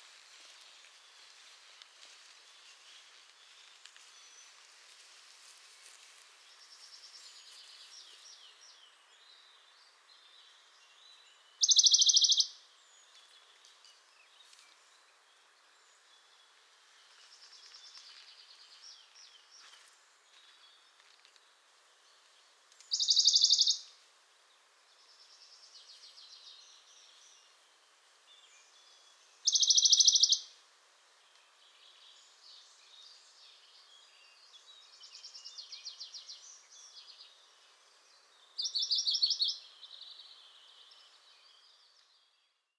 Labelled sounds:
Western Bonelli's Warbler (Phylloscopus bonelli)
- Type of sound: song